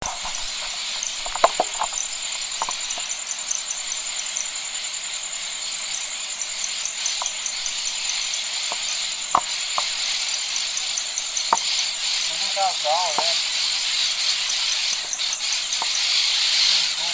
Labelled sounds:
Peach-fronted Parakeet (Eupsittula aurea)
- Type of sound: flight call
- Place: Montanha, Espírito Santo, Brazil
- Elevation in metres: 190
- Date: 2018-03-08 17:30
- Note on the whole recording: ~150 individuals. FCF2385 - Fonoteca Casa da Floresta